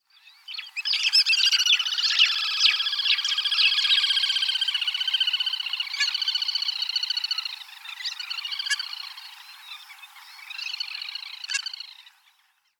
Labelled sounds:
Little Grebe (Tachybaptus ruficollis)
- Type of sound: call
- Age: adult
- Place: City of Matlosana, Southern DC, North West, South Africa
- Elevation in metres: 1300
- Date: 2020-11-03 09:30
- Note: On large farm dam